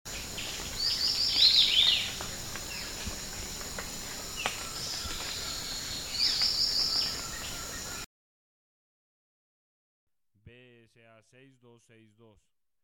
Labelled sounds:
Dusky-capped Greenlet (Pachysylvia hypoxantha)
- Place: PNN Chiribiquete, cunaré- Amú, Colombia
- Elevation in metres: 350
- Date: 2001-01-02